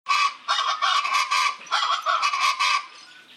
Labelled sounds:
Chaco Chachalaca (Ortalis canicollis)
- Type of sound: song
- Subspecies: pantanalensis
- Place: Pousada Piuval, Transpantaneira km 12, Poconé, MT, Brazil
- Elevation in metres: 120
- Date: 2017-10-15 06:55